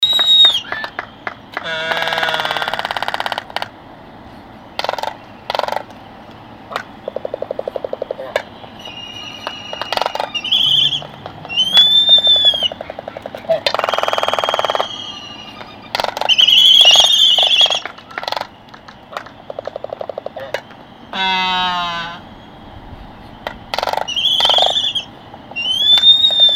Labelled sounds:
Laysan Albatross (Phoebastria immutabilis)
- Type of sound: bill clappering, call, song
- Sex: female, male
- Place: Sand Island Midway Atoll, United States
- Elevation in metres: 10
- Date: 1997-12-25
- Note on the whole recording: Laysan albatross pair dancing ... some mechanical background noise and windblast ... then the peculiar sound at the end is a fire alarm going off